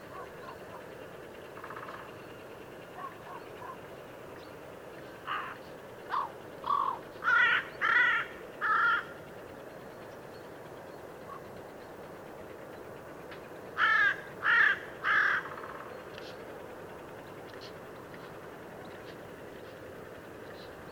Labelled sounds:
Carrion Crow (Corvus corone)
- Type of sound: call